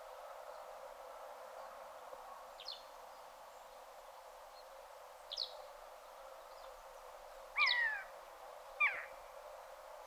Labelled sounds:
Eurasian Jay (Garrulus glandarius)